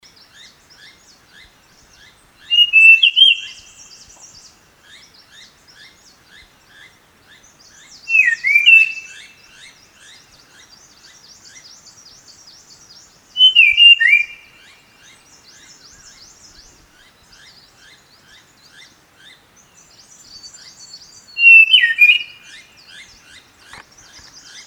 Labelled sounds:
Blue-fronted Robin (Cinclidium frontale)
- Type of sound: song
- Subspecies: frontale
- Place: Lama Camp, Eaglenest, Arunachal Pradesh, India
- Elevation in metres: 2400
- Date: 2017-05-10 15:00